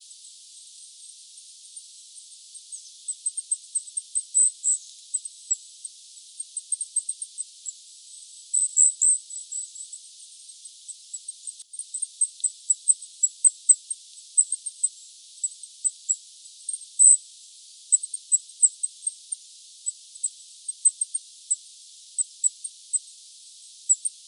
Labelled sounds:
Goldcrest (Regulus regulus)
- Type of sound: call
- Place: Siebentischwald, Augsburg, Bavarian Swabia, Bavaria, Germany
- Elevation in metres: 500
- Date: 2014-12-15 09:30